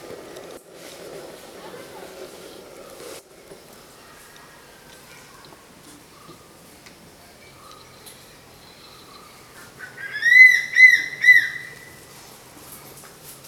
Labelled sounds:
Crested Serpent Eagle (Spilornis cheela)
- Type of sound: call